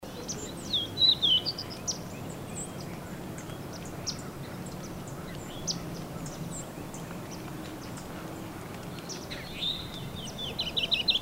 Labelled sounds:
Red Fox Sparrow (Passerella iliaca)
- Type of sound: call, song
- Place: Seven Islands Wildlife Refuge, Knoxville, Tennessee, United States
- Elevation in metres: 200
- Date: 2011-10-26
- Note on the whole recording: Some atempted song by some wintering birds on either side of me so I kept swinging the mic a bit